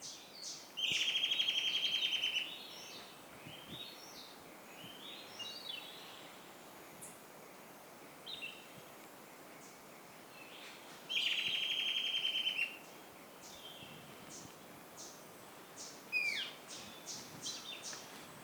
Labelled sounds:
Olive-backed Woodcreeper (Xiphorhynchus triangularis)
- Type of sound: alarm call, call, song
- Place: San Juan de Villalobos, Road to Mandiyaco River, Santa Rosa, Cauca, Colombia
- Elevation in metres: 1900
- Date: 2016-04-20 11:00
- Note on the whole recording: During a field job in Andean foothills, eastern Andes of Colombia I was able to ID a mixed flock, I was able to ID an Ovenbird similar to Striped Woodcreeper · Xiphorhynchus obsoletus or Olive-backed Woodcreeper · Xiphorhynchus triangularis, according to Andrés Cuervo, perhaps is Olive-backed, however the songs is not similar to my recording. It was inside of mature forest, 1900 mals. Thanks for your help. Mystery solved thanks to Andrés Cuervo & Niels Krabbe JPL